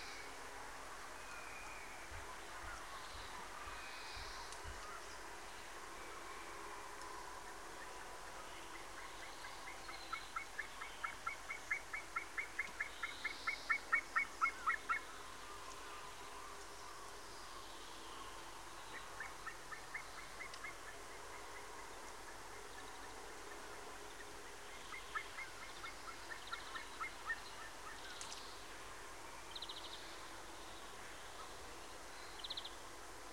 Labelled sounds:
White-tailed Eagle (Haliaeetus albicilla)
- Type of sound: call